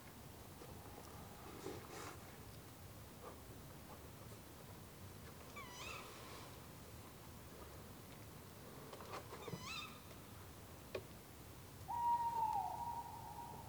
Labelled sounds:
Tawny Owl (Strix aluco)